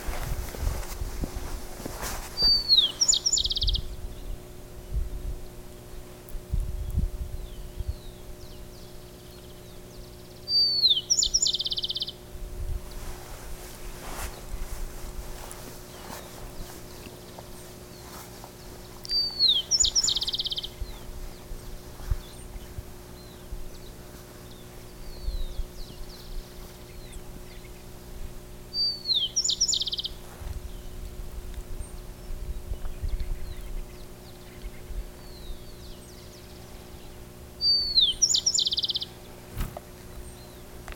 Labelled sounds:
Rufous-collared Sparrow (Zonotrichia capensis)
- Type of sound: song
- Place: Volcan Irazu National Park, Costa Rica
- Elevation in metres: 3400
- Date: 2019-03-10 06:00
- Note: ss assumed